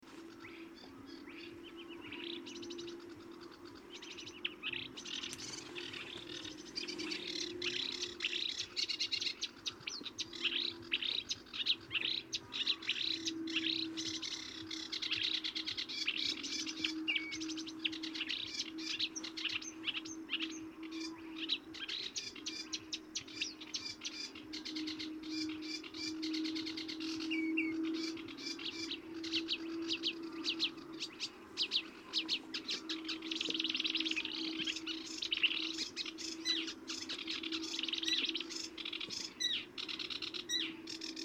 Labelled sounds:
Marsh Warbler (Acrocephalus palustris)
- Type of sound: song
- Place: Hjälstaviken, Sweden
- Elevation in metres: 0
- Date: 2022-06-11 23:30